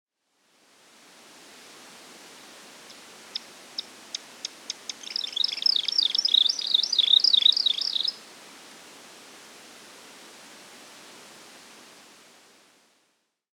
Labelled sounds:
White-winged Fairywren (Malurus leucopterus)
- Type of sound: song
- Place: Mount Wood Homestead area, Sturt NP, New South Wales, Australia
- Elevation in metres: 130
- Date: 2020-08-28 23:00
- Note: Single song phrase recorded at night